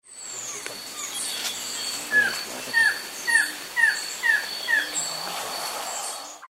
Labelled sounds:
Uniform Antshrike (Thamnophilus unicolor)
- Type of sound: song
- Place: DMI Agualinda, Apia, Risaralda, Colombia
- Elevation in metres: 2100
- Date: 2019-03-31 09:00